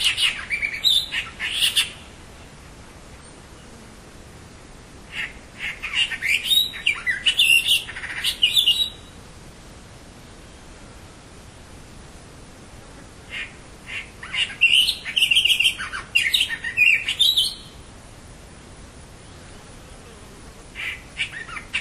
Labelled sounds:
Saipan Reed Warbler (Acrocephalus hiwae)
- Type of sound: song